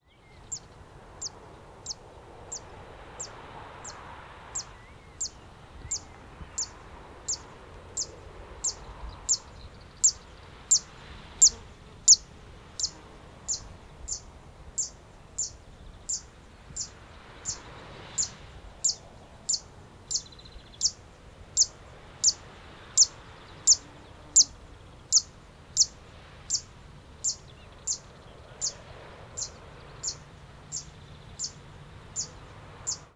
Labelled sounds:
Zitting Cisticola (Cisticola juncidis)
- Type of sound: song
- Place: Messinia, Peloponnese, Peloponnisos Dytiki Ellada ke Ionio, Greece
- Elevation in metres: 0
- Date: 2017-03-21 09:00